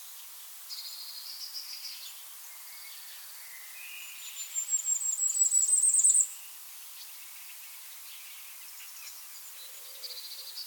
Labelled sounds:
Common Firecrest (Regulus ignicapilla)